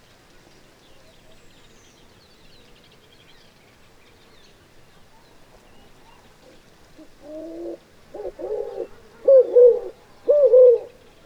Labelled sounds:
Yellow-eyed Pigeon (Columba eversmanni)